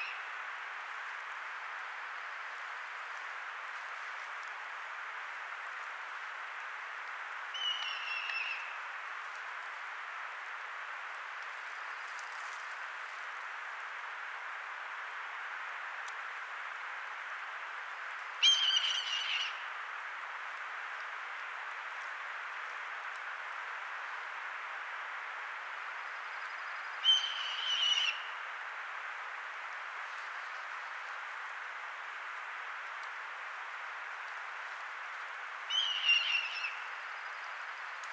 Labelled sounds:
Red-tailed Hawk (Buteo jamaicensis)
- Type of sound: call